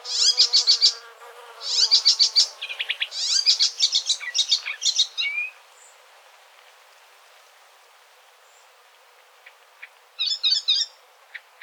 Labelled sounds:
Icterine Warbler (Hippolais icterina)
- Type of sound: song